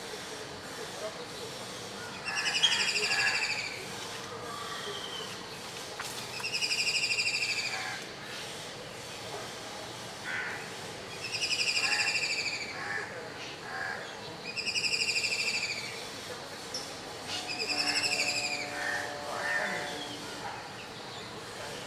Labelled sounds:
White-throated Kingfisher (Halcyon smyrnensis)
- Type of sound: song
- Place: Baranagar, North 24 Parganas, West Bengal, India
- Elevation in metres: 10
- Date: 2019-12-05 16:46